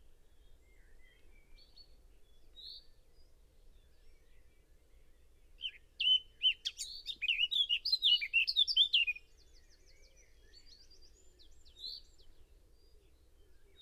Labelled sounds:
Eurasian Blackcap (Sylvia atricapilla)
- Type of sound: song